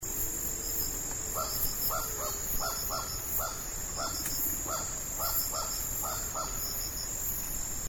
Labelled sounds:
Long-billed Crow (Corvus validus)
- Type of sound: call
- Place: Foli, Halmahera, Indonesia
- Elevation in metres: 150
- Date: 2011-08-21 09:20